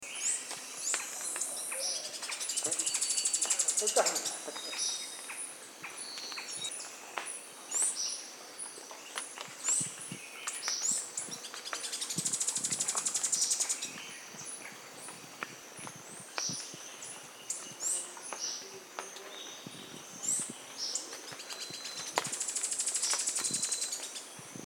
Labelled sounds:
Orange-eared Tanager (Chlorochrysa calliparaea)
- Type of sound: song
- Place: Barbet camp, Ucayali Region, Peru
- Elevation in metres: 1900
- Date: 2013-09-30 17:27
- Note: ID by Dan Lane who is "pretty sure" about it